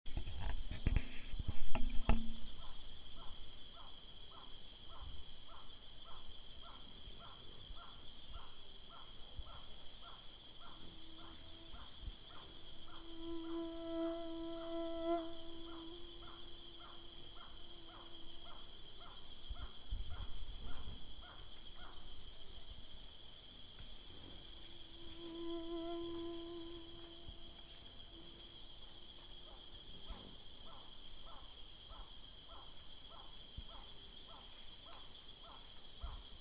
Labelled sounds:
White-throated Toucanet (Aulacorhynchus albivitta)
- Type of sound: call
- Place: San Vicente de Chucurí, Santander, Colombia
- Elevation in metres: 1600
- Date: 2015-01-23 06:00